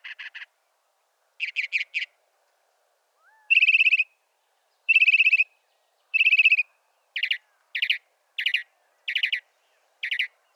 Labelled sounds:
Northern Mockingbird (Mimus polyglottos)